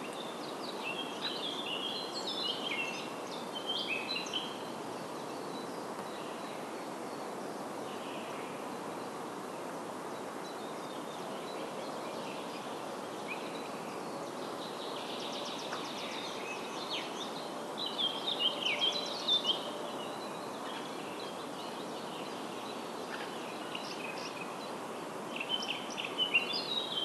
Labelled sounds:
Song Thrush (Turdus philomelos)
- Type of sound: song